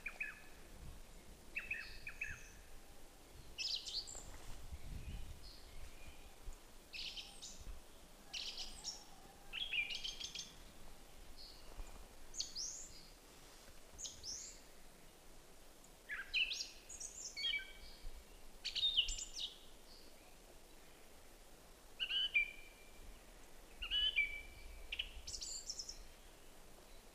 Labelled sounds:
Song Thrush (Turdus philomelos)
- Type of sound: song